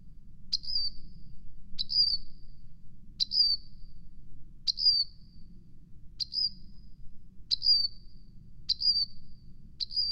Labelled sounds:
Rock Wren (Salpinctes obsoletus)
- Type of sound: call